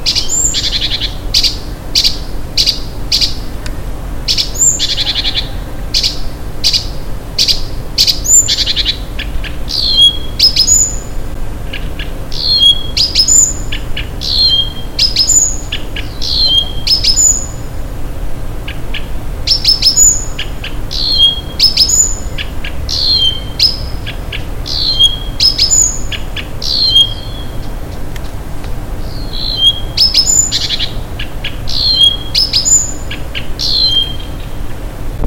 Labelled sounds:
Blyth's Reed Warbler (Acrocephalus dumetorum)
- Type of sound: song